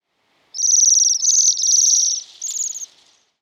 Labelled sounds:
Bohemian Waxwing (Bombycilla garrulus)
- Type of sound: call
- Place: Baggböle, Umeå, Västerbottens län, Sweden
- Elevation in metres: 10
- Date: 2022-11-24 09:30